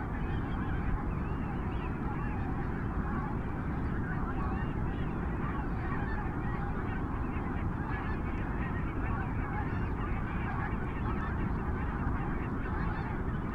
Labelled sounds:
Pink-footed Goose (Anser brachyrhynchus)